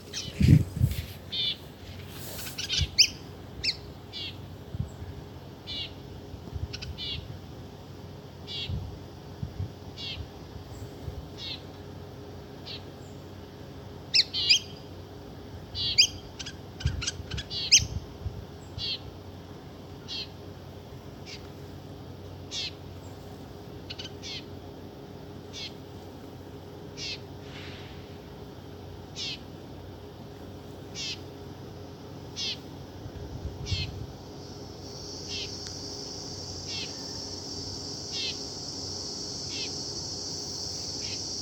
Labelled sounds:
Bar-breasted Honeyeater (Ramsayornis fasciatus)
- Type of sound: call, song
- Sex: female, male
- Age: adult
- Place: Charles Darwin University, Darwin Municipality, Northern Territory, Australia
- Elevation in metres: 10
- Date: 2022-12-16 09:11
- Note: vocalisations of pair near a hanging nest; short buzzy squeaks are given by one bird of the pair, the musical whistling phrases by the other bird